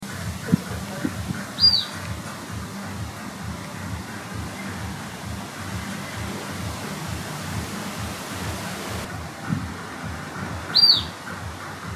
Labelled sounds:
Caribbean Elaenia (Elaenia martinica)
- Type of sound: call
- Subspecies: remota
- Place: Planetario Cha'an Ka'an, Cozumel, Quintana Roo, Mexico
- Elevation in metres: 10
- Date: 2017-12-11 13:32